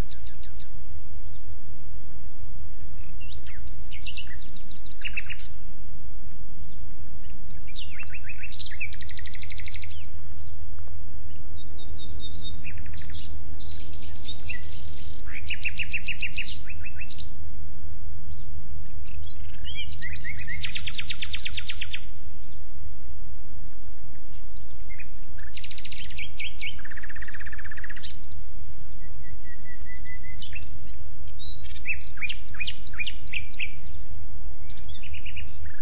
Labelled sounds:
Common Nightingale (Luscinia megarhynchos)
- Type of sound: song